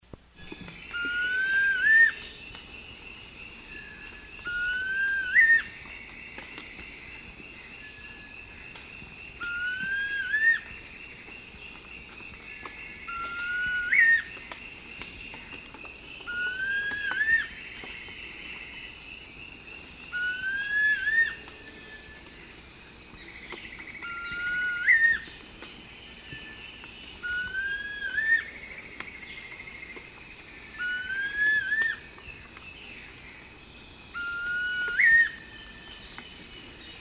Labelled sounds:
Rufous-tailed Flatbill (Ramphotrigon ruficauda)
- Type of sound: song
- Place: Reserva Extrativista Alto Juruá. Caipora, Brazil
- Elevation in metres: 240
- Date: 1999-09-19 06:20